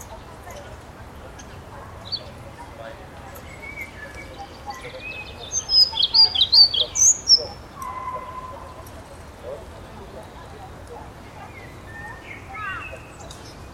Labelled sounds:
European Pied Flycatcher (Ficedula hypoleuca)
- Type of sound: song